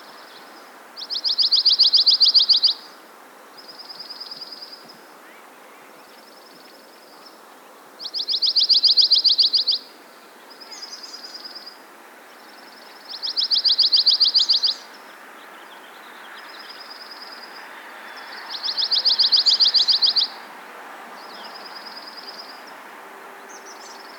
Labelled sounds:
Dark-eyed Junco (Junco hyemalis)
- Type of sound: song